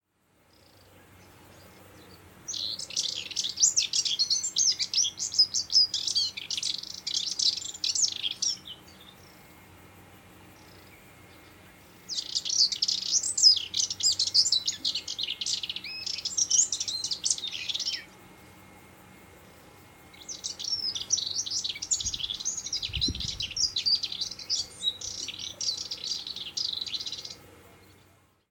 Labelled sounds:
Moltoni's Warbler (Curruca subalpina)
- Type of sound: song
- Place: Volterra, Provincia di Pisa, Toscana, Italy
- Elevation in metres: 380
- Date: 2019-06-25 09:00